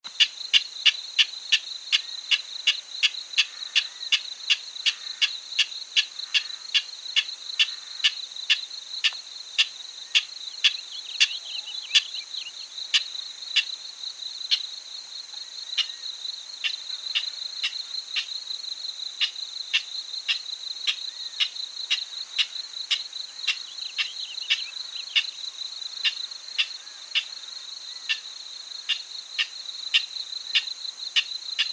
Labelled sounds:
Ridgway's Rail (Rallus obsoletus)
- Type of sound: call
- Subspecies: yumanensis
- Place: Amargosa Valley, Nye County, Nevada, United States
- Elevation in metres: 700
- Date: 2018-05-29 08:00